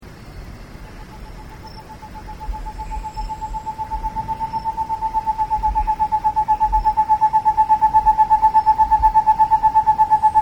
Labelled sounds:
Rufescent Screech Owl (Megascops ingens)
- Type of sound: Long songs
- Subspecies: ingens
- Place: Serranía Sadiri, Madidi NP, La Paz, Bolivia
- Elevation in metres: 500
- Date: 1999-11-27 23:26
- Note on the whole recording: Another bird in the background, with a different type of song. After playback. At 900 m. Recording shortened for the web